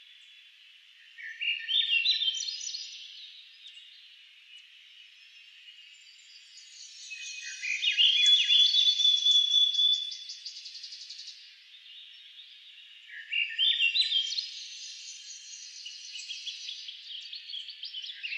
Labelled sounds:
White-throated Sparrow (Zonotrichia albicollis)
- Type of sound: song